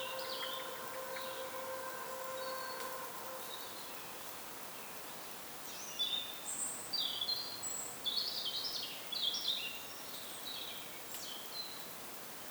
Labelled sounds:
Common Blackbird (Turdus merula)
- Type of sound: alarm call